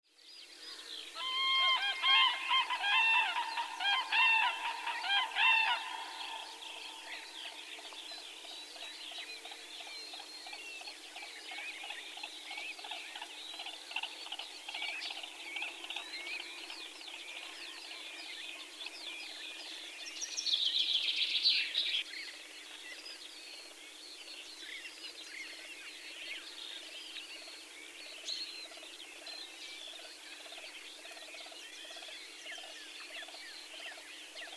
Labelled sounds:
Common Crane (Grus grus)
- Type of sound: call
- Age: adult
- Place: Hornborgasjön, Västra Götaland, Sweden
- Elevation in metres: 120
- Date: 1972-04-09 00:00